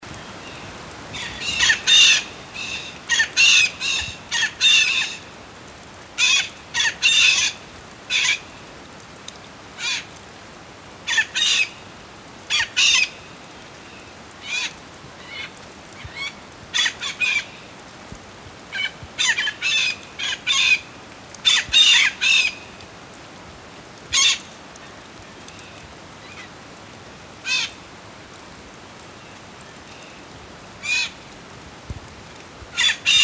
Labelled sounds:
Golden-plumed Parakeet (Leptosittaca branickii)
- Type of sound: call
- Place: Zamora-Chinchipe: Reserva Tapichalaca, Ecuador
- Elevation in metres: 2550
- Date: 2003-02-04 18:15